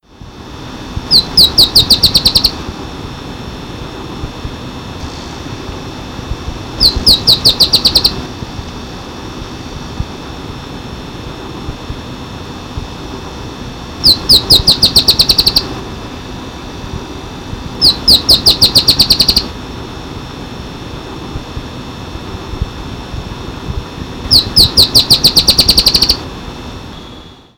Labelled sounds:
Dusky-tailed Antbird (Drymophila malura)
- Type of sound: song
- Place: Itapecerica da Serra, SP, Brazil
- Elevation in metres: 900
- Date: 1991-01-25